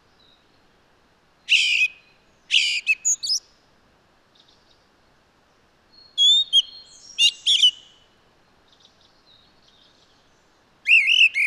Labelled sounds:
Grey-winged Blackbird (Turdus boulboul)
- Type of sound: song